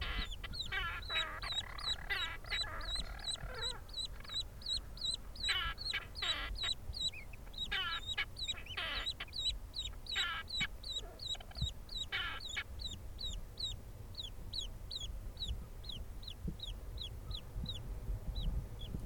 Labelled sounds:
European Storm Petrel (Hydrobates pelagicus)
- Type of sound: call, song
- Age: adult, juvenile
- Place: Arrondissement de Brest (near Le Conquet), Finistere, Brittany, France
- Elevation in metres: 0
- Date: 2022-08-03 03:28